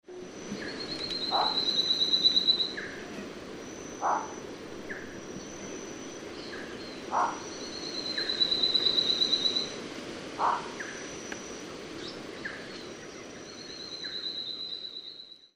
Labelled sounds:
Chestnut-throated Flycatcher (Myiagra castaneigularis)
- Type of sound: song
- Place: FEA Tower Trail, Colo y Suva, Viti Levu, Fiji
- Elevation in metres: 280
- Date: 2012-06-23 14:54